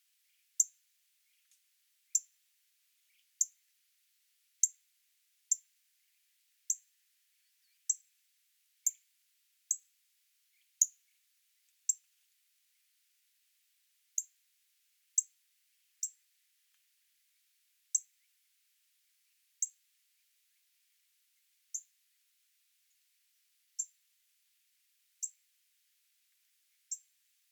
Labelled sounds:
Northern Cardinal (Cardinalis cardinalis)
- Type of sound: call